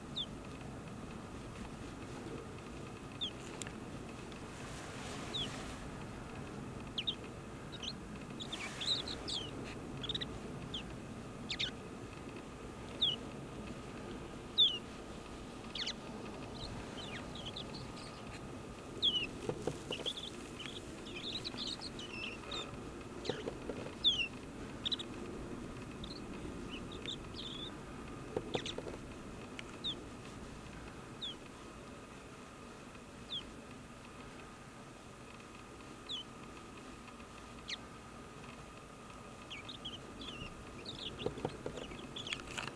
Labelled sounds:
Snow Bunting (Plectrophenax nivalis)
- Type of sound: song